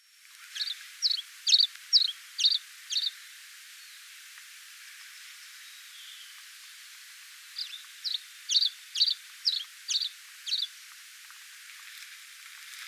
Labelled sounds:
Black-hooded Sierra Finch (Phrygilus atriceps)
- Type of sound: song
- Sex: male
- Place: Putre, XV Region, Chile
- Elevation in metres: 3500
- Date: 2016-11-29 07:00